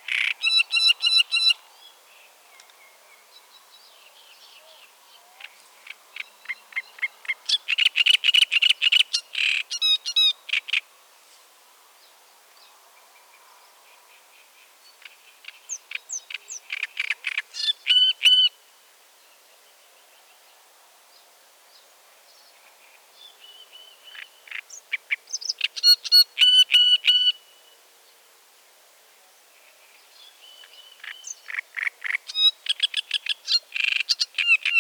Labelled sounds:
Great Reed Warbler (Acrocephalus arundinaceus)
- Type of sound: song